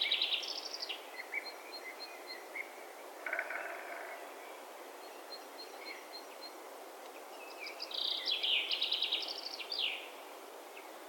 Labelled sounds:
Great Spotted Woodpecker (Dendrocopos major)